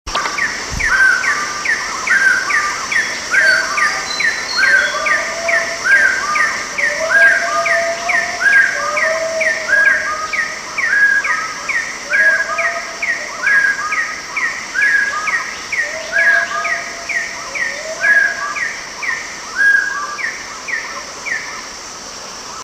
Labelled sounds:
Bar-backed Partridge (Arborophila brunneopectus)
- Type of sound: pair duet, song
- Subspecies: brunneopectus
- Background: Hylobates lar (White-handed Gibbon)
- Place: Khao Khieo, near Khao Nang Rum Wildlife Research Station, Huai Kha Khaeng Wildlife Sanctuary, Uthai Thani, Thailand
- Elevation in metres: 1200
- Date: 1984-03-08 08:30
- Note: Pair duet during the "see-saw" phase of the call. Hill evergreen forest on steep ridge. Actual location thought to be c. N 15 deg 27 min, E99 deg 20 min. This recording was first made available on Jelle Scharringa's DVD compilation, Birds of Tropical Asia